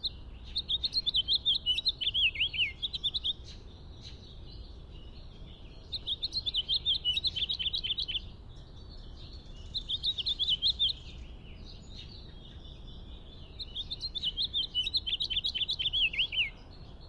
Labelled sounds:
House Finch (Haemorhous mexicanus)
- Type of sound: song